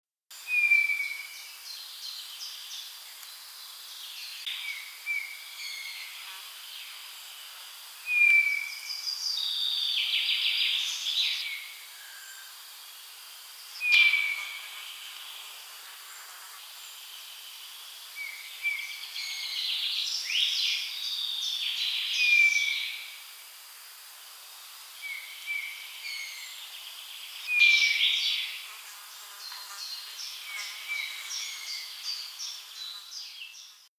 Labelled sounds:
Eurasian Bullfinch (Pyrrhula pyrrhula)
- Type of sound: song
- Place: Hagenheimer Wald near Hofstetten, Landsberg /Lech, Oberbayern, Bayern, Germany
- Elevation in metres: 700
- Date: 2019-06-19 10:29
- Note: special song form with a long whistle at beginning. A lot of insects around. The loud Chaffinch song partly downs the low but very interesting song of the Bullfinch